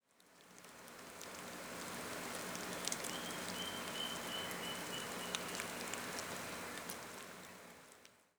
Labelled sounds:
Bay Woodpecker (Blythipicus pyrrhotis)
- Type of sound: song
- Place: Shenxianju Villa, Zhejiang, China
- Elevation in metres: 340
- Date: 2024-01-22 07:01
- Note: light snow